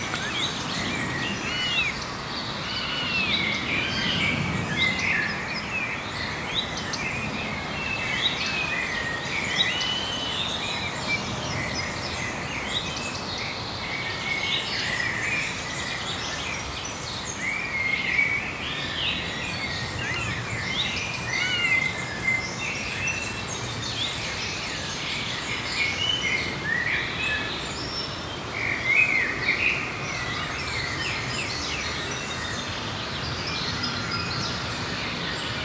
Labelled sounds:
Northern Goshawk (Accipiter gentilis)
- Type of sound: begging call, call
- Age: juvenile
- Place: Berlin, Germany
- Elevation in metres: 40
- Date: 2018-06-05 18:38
- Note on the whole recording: Goshawk nest. Same location than XC418039, 4 days later. The chicks have more brown than white feathers and have become very vocal. The female and the male were on the ground when I entered the area. They chased each other and disappeared in the canopy. Two chicks in the nest in a spruce (Picea abies) can be heard throughout uttering begging calls. An adult can be heard at 1:14. At 18:41, the female delivered prey to the nest. The female and the 2 chicks ate the prey together. After 4 minutes, the female left the nest, while the chicks continued eating. At 18:51, the female landed on a chestnut tree (Aesculus hippocastanum) 7 m. from me. She made 2 series of kek-kek-kek calls followed by a wailing call (XC418824). She flew off at 19:07. After that, I left the area but the adults were active above and around the nest. Recorded with a directional microphone at 65 m. distance. 100Hz low-cut filter. Not normalized. Exact location obscured to protect the nest. Urban setting, city noises